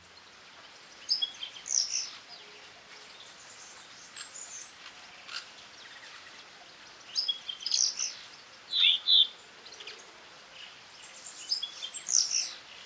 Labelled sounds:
Purple-throated Euphonia (Euphonia chlorotica)
- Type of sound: call, song
- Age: adult
- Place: Reserva do Setor Sítio de Recreio Caraíbas-Goiânia, Goiás, Brazil
- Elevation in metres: 750
- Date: 2022-07-13 10:07